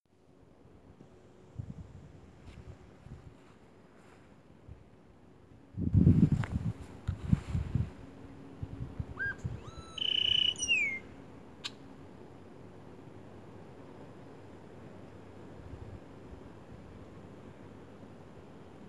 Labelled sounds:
Scarlet-headed Blackbird (Amblyramphus holosericeus)
- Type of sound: song
- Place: Ituzaingó, Corrientes, Argentina
- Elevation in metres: 70
- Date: 2017-07-08 10:00
- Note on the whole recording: Individuo registrado en un pirizal ubicado a la entrada del Camping El Mirador